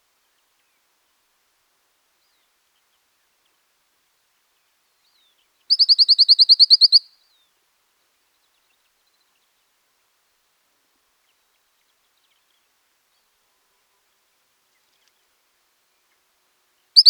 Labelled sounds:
Pleske's Ground Jay (Podoces pleskei)
- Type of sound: song